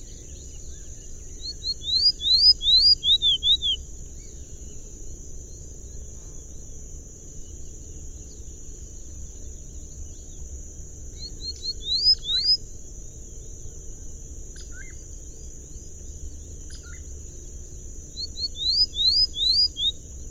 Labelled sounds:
Morelet's Seedeater (Sporophila morelleti)
- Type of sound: song